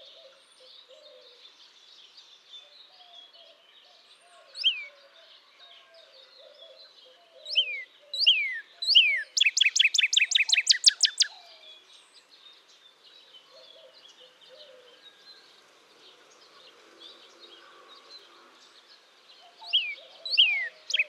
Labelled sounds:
Northern Cardinal (Cardinalis cardinalis)
- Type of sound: song